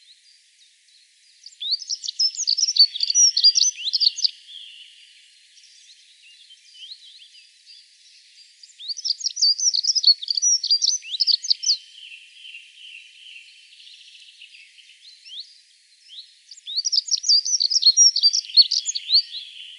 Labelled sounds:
Dunnock (Prunella modularis)
- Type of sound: song